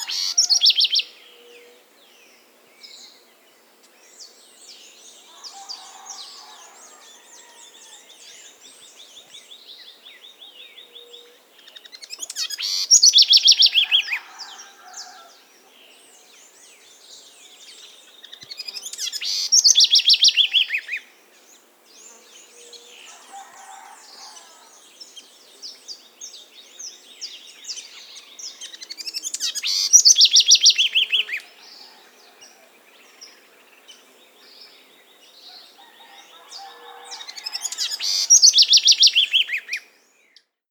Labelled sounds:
House Wren (Troglodytes aedon)
- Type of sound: song